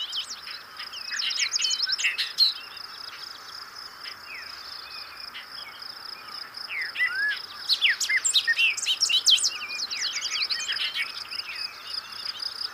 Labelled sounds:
Bobolink (Dolichonyx oryzivorus)